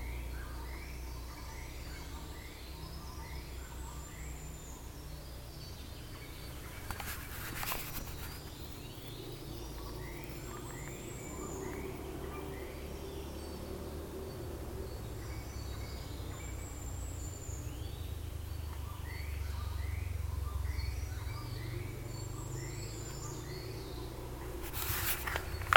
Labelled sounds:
Javan Scimitar Babbler (Pomatorhinus montanus)
- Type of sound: song
- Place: Mt Ijen East Java, Indonesia
- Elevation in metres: 1400
- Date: 2017-09-06 07:00